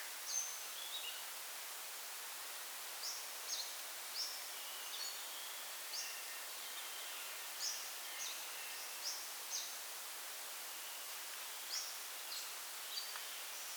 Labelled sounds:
White-tailed Crested Flycatcher (Elminia albonotata)
- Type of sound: call
- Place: Dibililo camp, Mafwemiro forest, Mpwapwa, Dodoma Region, Tanzania
- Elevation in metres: 1972
- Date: 2019-06-07 07:51